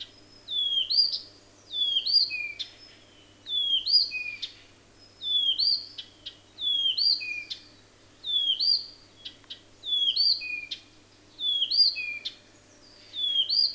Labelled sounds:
Blyth's Reed Warbler (Acrocephalus dumetorum)